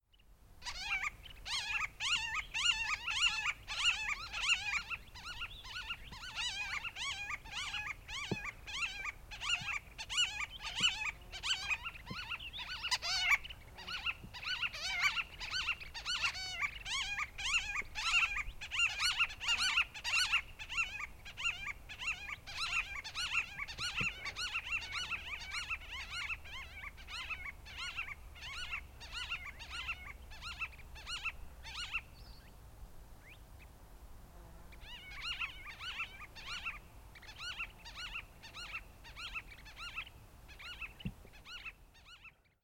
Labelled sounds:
White-tailed Lapwing (Vanellus leucurus)
- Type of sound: alarm call
- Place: Jeryan Ecocentre, Uzbekistan
- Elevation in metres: 220
- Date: 2019-06-02 16:00
- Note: Mobbing calls of two agitated birds nesting by shallow desert lake